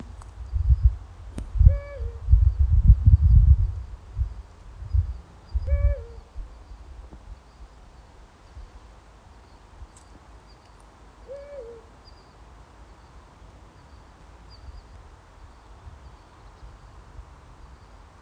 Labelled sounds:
Eurasian Eagle-Owl (Bubo bubo)
- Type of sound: song
- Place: Protected species, locality unspecified, Sweden
- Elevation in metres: 30
- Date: 2022-05-17 17:15